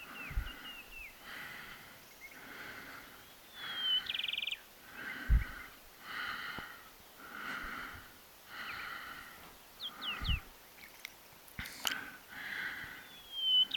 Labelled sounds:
African Rock Pipit (Anthus crenatus)
- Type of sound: song